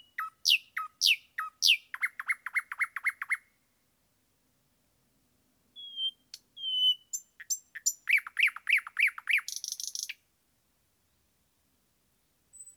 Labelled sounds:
Thrush Nightingale (Luscinia luscinia)
- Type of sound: song